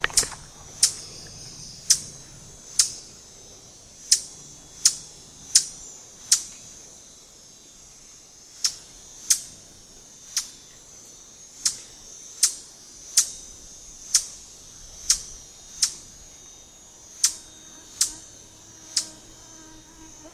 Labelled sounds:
Crimson Topaz (Topaza pella)
- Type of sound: call, song
- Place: Atta Rainforest Lodge, Guyana
- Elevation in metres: 110
- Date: 2019-10-03 14:00
- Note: Male protecting his flower patch